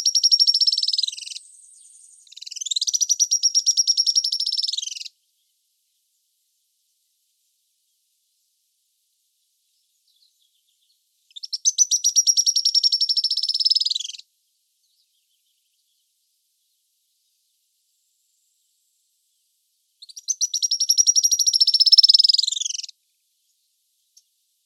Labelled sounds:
Bolivian Spinetail (Cranioleuca henricae)